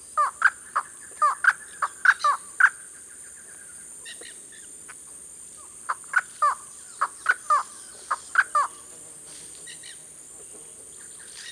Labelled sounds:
Manu Antbird (Cercomacra manu)